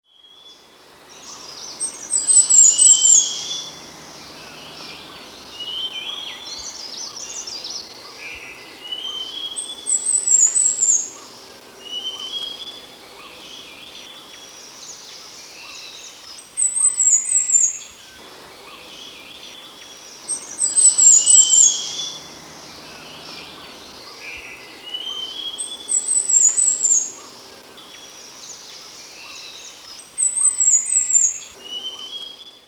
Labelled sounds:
Chestnut-crowned Warbler (Phylloscopus castaniceps)
- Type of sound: song
- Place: Doi Inthanon, Thailand
- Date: 2002-03-06